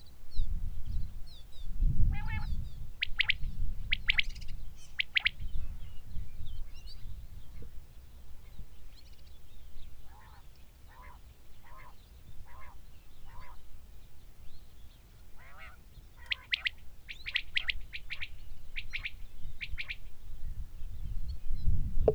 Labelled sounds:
Common Quail (Coturnix coturnix)
- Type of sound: song